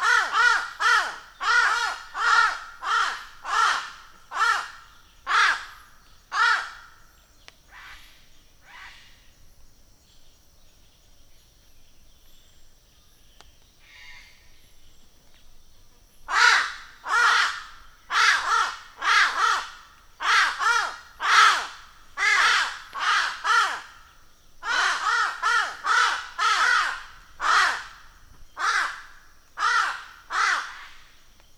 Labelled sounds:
White-billed Crow (Corvus woodfordi)
- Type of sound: call